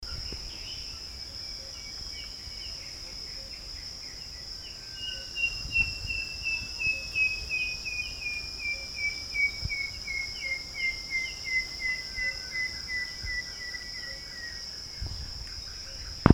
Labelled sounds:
Yellow Longbill (Macrosphenus flavicans)
- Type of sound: song
- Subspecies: hypochondriacus
- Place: Semuliki National Park, Bundibugyo, Western Region, Uganda
- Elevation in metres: 700
- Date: 2022-06-14 08:00